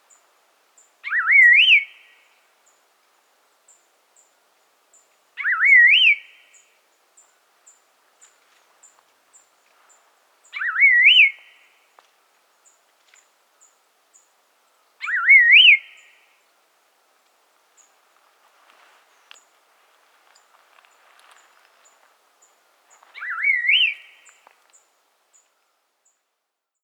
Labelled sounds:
Assam Laughingthrush (Trochalopteron chrysopterum)
- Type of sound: song